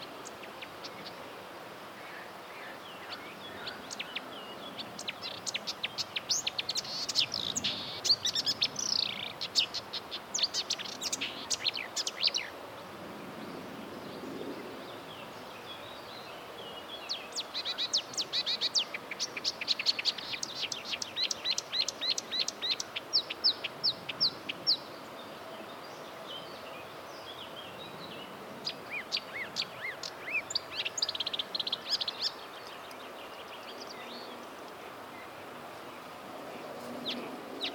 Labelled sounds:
Marsh Warbler (Acrocephalus palustris)
- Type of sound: song